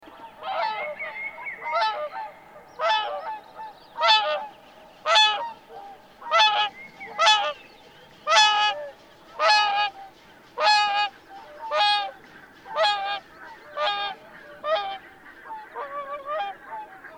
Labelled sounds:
Whooper Swan (Cygnus cygnus)
- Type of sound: flight call
- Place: Lappeenranta, Lappeenranta, South Karelia, Finland
- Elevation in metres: 50
- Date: 2018-05-20 05:00